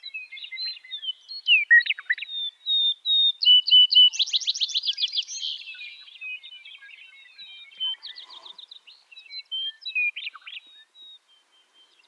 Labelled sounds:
Vesper Sparrow (Pooecetes gramineus)
- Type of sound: song